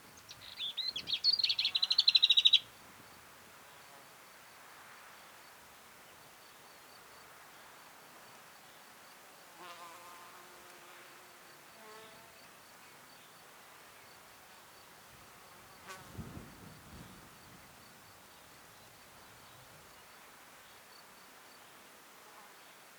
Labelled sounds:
Lesser Whitethroat (Curruca curruca)
- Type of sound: song